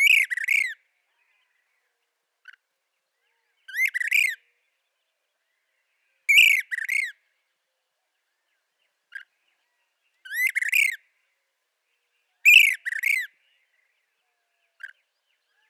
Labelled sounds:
Brown-crested Flycatcher (Myiarchus tyrannulus)
- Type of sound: dawn song